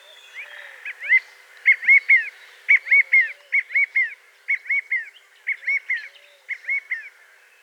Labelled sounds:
California Quail (Callipepla californica)
- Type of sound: song
- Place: Aghione, Haute-Corse, Corse, France
- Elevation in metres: 70
- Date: 2019-04-07 06:30